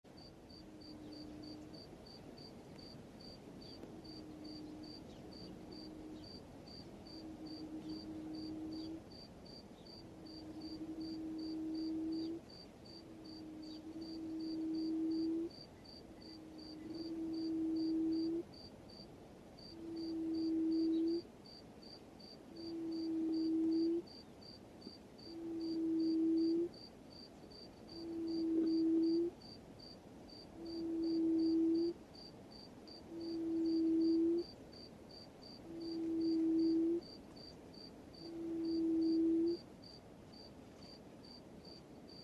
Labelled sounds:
Common Buttonquail (Turnix sylvaticus)
- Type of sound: song
- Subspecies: sylvaticus
- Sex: female
- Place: sidi moussa-oualidia, el jadida, marruecos, Morocco
- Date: 2017-06-21